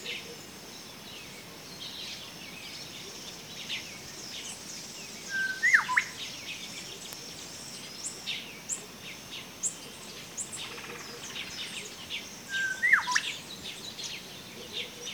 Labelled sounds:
Whiskered Wren (Pheugopedius mystacalis)
- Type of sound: song